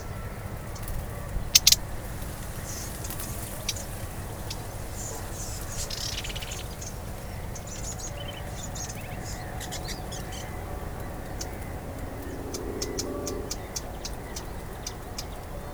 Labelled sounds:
Sedge Warbler (Acrocephalus schoenobaenus)
- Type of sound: alarm call